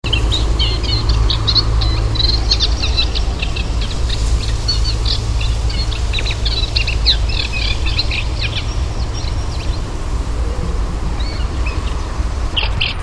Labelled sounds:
Moustached Warbler (Acrocephalus melanopogon)
- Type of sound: alarm call, song
- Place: Iseo, Provincia di Brescia, Lombardia, Italy
- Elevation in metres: 190
- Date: 2016-02-22 11:00